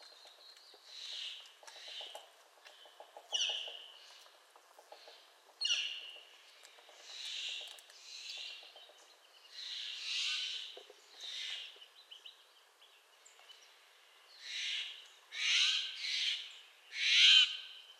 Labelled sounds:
Steller's Jay (Cyanocitta stelleri)
- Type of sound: call